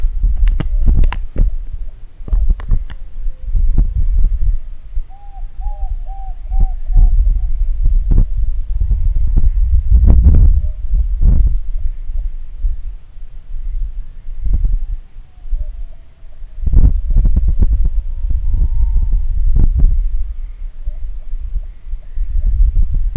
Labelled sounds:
Bare-shanked Screech Owl (Megascops clarkii)